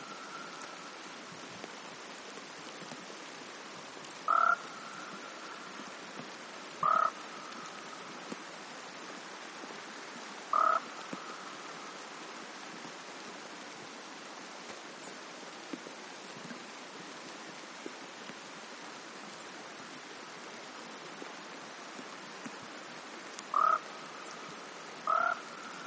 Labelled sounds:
Northern Raven (Corvus corax)
- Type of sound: call